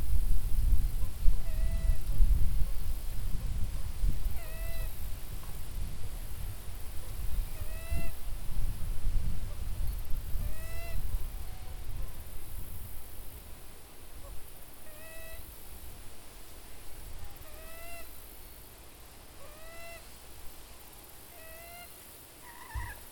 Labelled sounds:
Common Gallinule (Gallinula galeata)